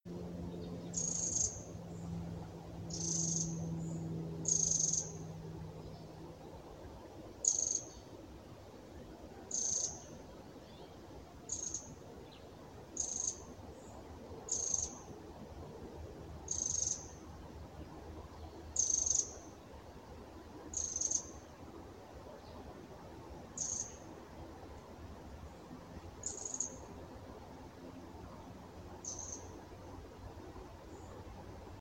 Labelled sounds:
Eurasian Wren (Troglodytes troglodytes)
- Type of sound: alarm call, call
- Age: adult
- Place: Tvrđavica, Općina Osijek, Osječko-baranjska županija, Croatia
- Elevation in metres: 80
- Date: 2021-10-27 09:00